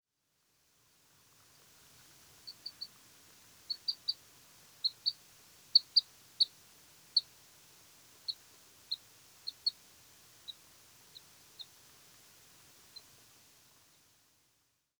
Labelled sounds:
Kentish Plover (Charadrius alexandrinus)
- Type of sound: nocturnal flight call
- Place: Jiuduansha Wetland National Nature Reserve, Shanghai, China
- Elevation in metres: 0
- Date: 2023-09-07 20:43